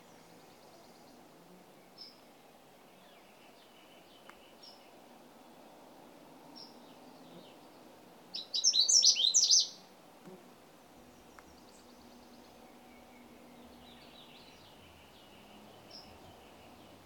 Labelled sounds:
Canada Warbler (Cardellina canadensis)